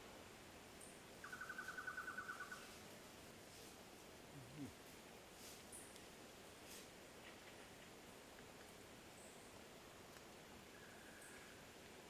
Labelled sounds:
Lance-tailed Manakin (Chiroxiphia lanceolata)